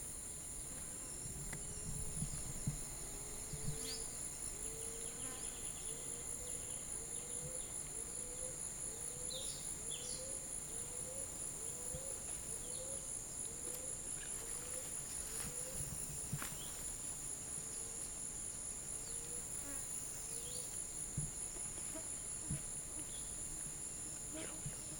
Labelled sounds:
Pacific Emerald Dove (Chalcophaps longirostris)
- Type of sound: call
- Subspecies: sandwichensis
- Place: Cook's Bay lower northern river plantation, Vanuatu
- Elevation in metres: 17
- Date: 2020-12-11 15:49